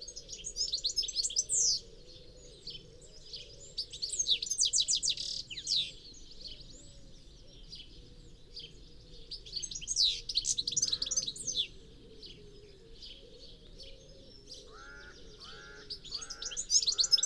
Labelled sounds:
European Goldfinch (Carduelis carduelis)